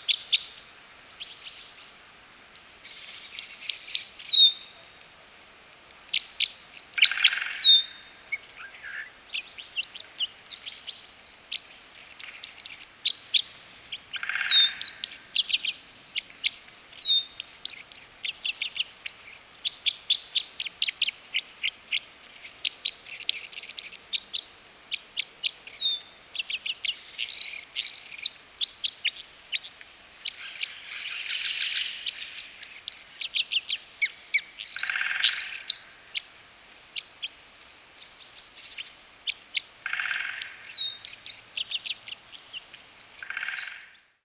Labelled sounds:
Red Crossbill (Loxia curvirostra)
- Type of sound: song